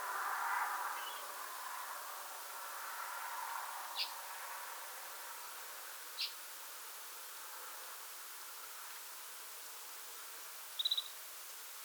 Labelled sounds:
Snow Bunting (Plectrophenax nivalis)